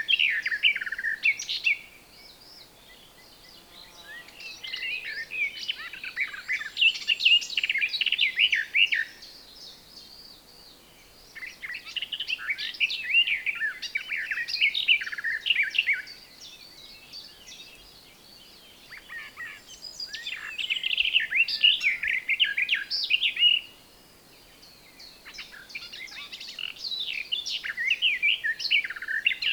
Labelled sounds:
Garden Warbler (Sylvia borin)
- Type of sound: song